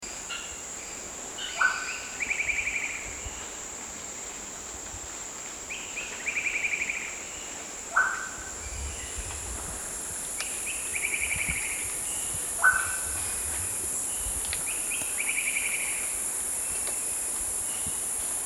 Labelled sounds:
Striated Antthrush (Chamaeza nobilis)
- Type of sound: call, song
- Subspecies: nobilis
- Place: Rio Chandless - Parque Estadual Chandless, Manoel Urbano - Acre, Brazil
- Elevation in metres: 180
- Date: 2019-05-07 07:30